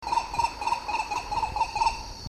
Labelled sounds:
Green Ibis (Mesembrinibis cayennensis)
- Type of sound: Call
- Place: Dianópolis, Tocantins State, Brazil
- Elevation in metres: 600
- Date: 2008-05-19 06:45